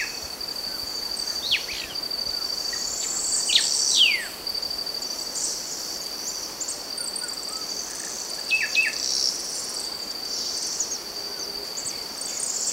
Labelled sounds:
Golden-winged Cacique (Cacicus chrysopterus)
- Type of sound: song